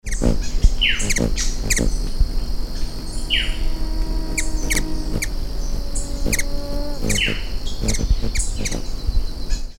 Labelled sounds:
Rufous-booted Racket-tail (Ocreatus addae)
- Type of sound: call
- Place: Cerro Saucipata, Cusco, Peru
- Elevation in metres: 1500
- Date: 2008-05-07 08:40